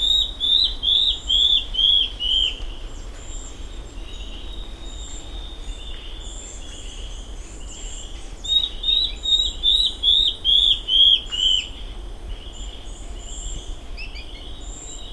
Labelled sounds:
Black-faced Antbird (Myrmoborus myotherinus)
- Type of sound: song